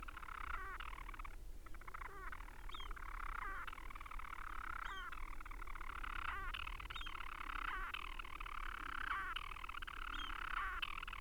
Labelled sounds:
European Storm Petrel (Hydrobates pelagicus)
- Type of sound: song